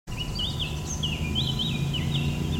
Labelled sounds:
Eurasian Blackcap (Sylvia atricapilla)
- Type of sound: song
- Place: Cagli (near Furlo), Provincia di Pesaro e Urbino, Marche, Italy
- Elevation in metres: 500
- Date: 2018-07-01 16:00